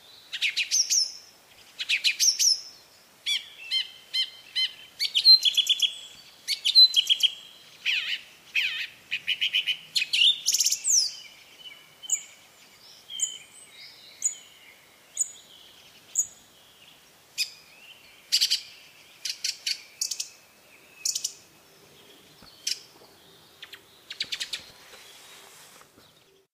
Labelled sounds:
Song Thrush (Turdus philomelos)
- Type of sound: song